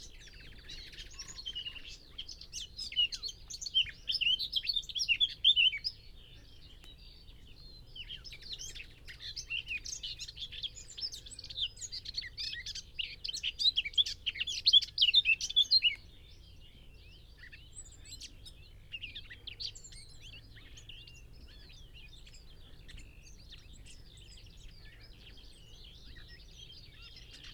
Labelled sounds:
Eurasian Blackcap (Sylvia atricapilla)
- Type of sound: song, subsong
- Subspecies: atricapilla
- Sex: male
- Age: adult
- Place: Ryedale District (near Helperthorpe), North Yorkshire, England, United Kingdom
- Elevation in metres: 80
- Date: 2020-05-14 07:27